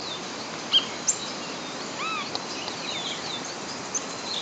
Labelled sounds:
Plain-crowned Spinetail (Synallaxis gujanensis)
- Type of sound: call
- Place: Santa María, Boyacá, Colombia
- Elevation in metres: 750
- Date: 2016-05-19 06:36